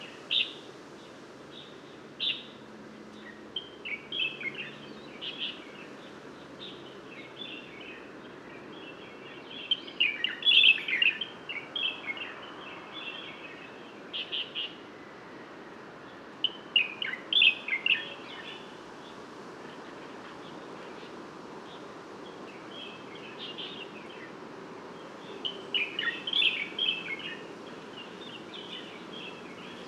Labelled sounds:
Light-vented Bulbul (Pycnonotus sinensis)
- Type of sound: call, song
- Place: Dongyin Jie-shou Memorial Hall, Taiwan
- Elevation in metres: 70
- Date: 2020-04-13 16:30